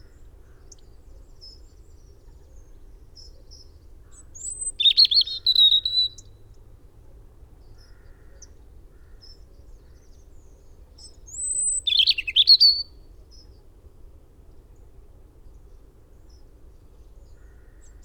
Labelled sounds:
European Robin (Erithacus rubecula)
- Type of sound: song